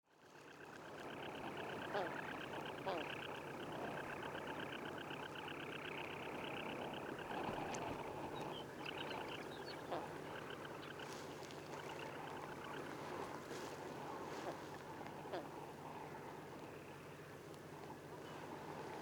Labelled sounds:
King Eider (Somateria spectabilis)
- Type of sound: call
- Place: Barrow, North Slope Borough, Alaska, United States
- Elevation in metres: 0
- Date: 2017-06-14 23:19